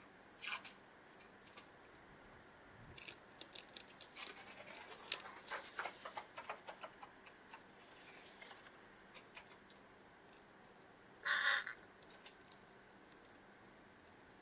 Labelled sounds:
Hooded Crow (Corvus cornix)